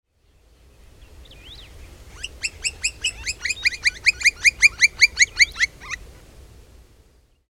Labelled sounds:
Campo Flicker (Colaptes campestris)
- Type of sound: duet, song
- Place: Queimados, Rio de Janeiro, Brazil
- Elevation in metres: 60
- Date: 2020-08-27 08:22